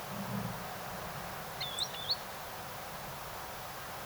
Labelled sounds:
Green Sandpiper (Tringa ochropus)
- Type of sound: nocturnal flight call
- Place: Châlons-en-Champagne, Marne, Grand Est, France
- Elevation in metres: 80
- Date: 2021-04-08 04:30